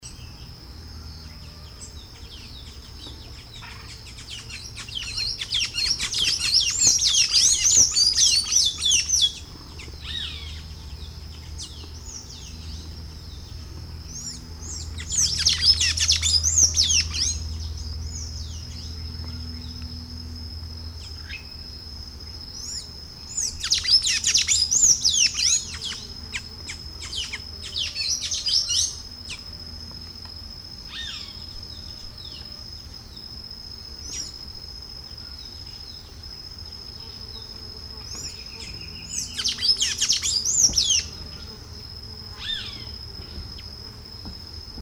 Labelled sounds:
Sayaca Tanager (Thraupis sayaca)
- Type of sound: song
- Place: Pirapora, MG. Córrego dos Ovos, Brazil
- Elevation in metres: 500
- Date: 1999-12-17 07:57
- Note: gallery forest- natural song of two or three birds